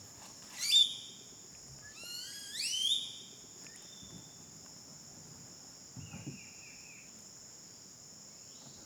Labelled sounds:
Great-tailed Grackle (Quiscalus mexicanus)
- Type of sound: song
- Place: Portobelo, Provincia de Colón, Panama
- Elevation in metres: 70
- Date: 2017-09-23 09:00